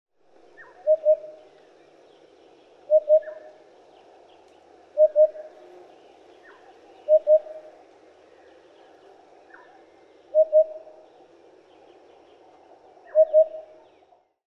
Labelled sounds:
African Hoopoe (Upupa africana)
- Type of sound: song
- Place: Jellis' Farm (Lazy J Ranch), Lusaka, Zambia
- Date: 2016-09-24 07:30